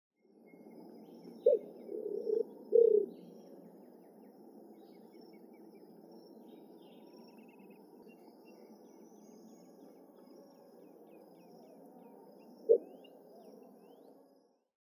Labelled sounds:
White-crowned Pigeon (Patagioenas leucocephala)
- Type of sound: call
- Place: Sugarloaf Key, Monroe County, Florida, United States
- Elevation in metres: 0
- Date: 2013-06-13 07:37